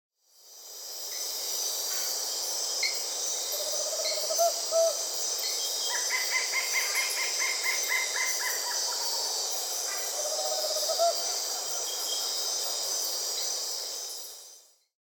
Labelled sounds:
Tropical Screech Owl (Megascops choliba)
- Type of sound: call, song
- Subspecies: cruciger
- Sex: female, male
- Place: Hamadryade Lodge, Via Misahualli. Puerto Misahuallí 150155 Ecuador, Ecuador
- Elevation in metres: 460
- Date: 2021-12-09 20:30
- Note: A piercing cackle sounded from a tree near the moderately-lit footpath connecting the lodges. It was heard numerous times after dark but with great irregularity and appeared to be some metres from ground level. Probably it concerns the female call of Megascops choliba, reacting to my presence or the hooting male in the distance. Editing: 0-500 Hz was deamplified using a FFT filter and the recording was normalised to 30%. In addition, a 2.0 second fade in/out was added